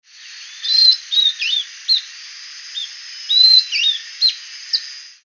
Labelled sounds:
Southern Beardless Tyrannulet (Camptostoma obsoletum)
- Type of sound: song
- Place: Estancia El cachape, Chaco, Argentina
- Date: 2002-10-15